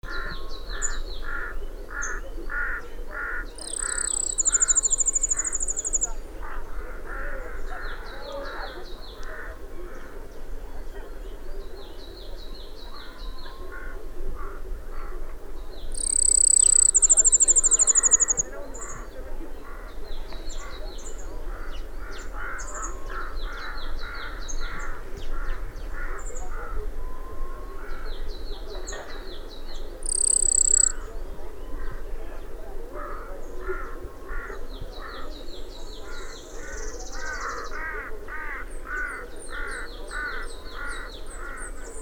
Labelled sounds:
Lemon-rumped Warbler (Phylloscopus chloronotus)
- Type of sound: song
- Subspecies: simlaensis
- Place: Mud Hut, Chopta/Chamoli, Uttarakhand, India
- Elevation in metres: 3150
- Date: 2018-03-18 09:05